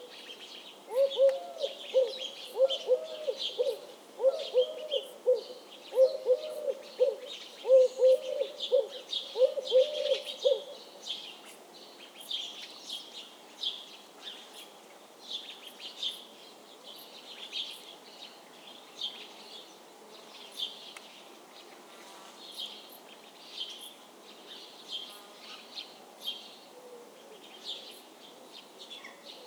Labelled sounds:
Eurasian Collared Dove (Streptopelia decaocto)
- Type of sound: call
- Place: Ravlunda skjutfält, Skåne, Sweden
- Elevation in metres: 30
- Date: 2018-07-28 06:00